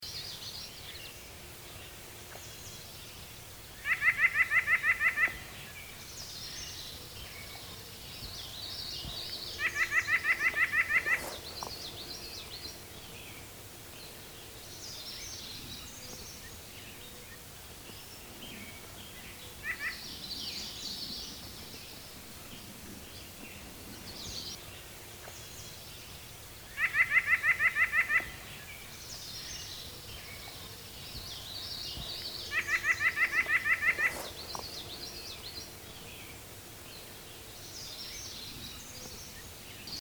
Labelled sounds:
White-breasted Nuthatch (Sitta carolinensis)
- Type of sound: song
- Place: Harmony (near Panama), Chautauqua County, New York. Watts Flats Wildlife management Area, United States
- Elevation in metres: 440
- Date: 2016-05-21 07:30
- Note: No boost or noise reduction used